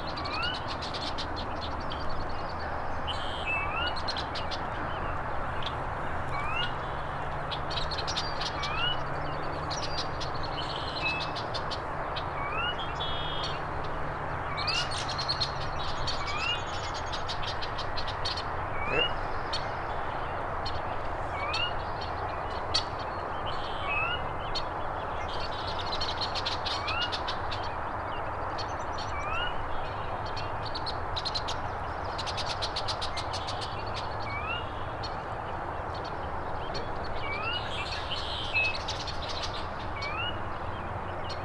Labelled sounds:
Sora (Porzana carolina)
- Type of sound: Recorded on a Marantz PMD661 recorder using a Sennheiser ME66 microphone. playback-used:no